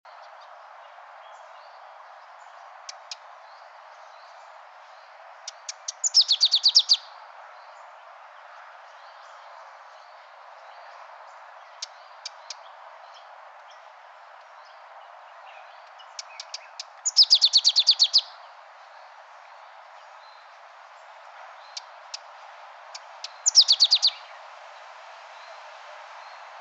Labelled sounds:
Variable Sunbird (Cinnyris venustus)
- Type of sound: flight call, song
- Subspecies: falkensteini
- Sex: male
- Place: Kitisuru, Nairobi, Kenya
- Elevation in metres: 1740
- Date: 2014-11-12 08:10